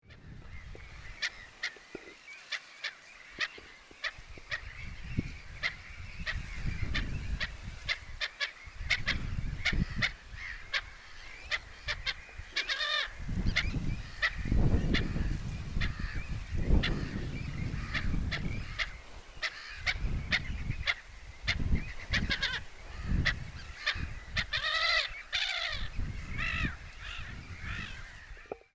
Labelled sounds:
Black-headed Gull (Chroicocephalus ridibundus)
- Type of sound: alarm call, flight call
- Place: Marjal dels Moros (Sagunt), Valencia, Comunidad Valenciana, Spain
- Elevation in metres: 0
- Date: 2020-06-05 12:57
- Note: Ave en vuelo siguiendo al observador, emitiendo el reclamo de alarma, en las inmediaciones de la colonia de cría. Sin editar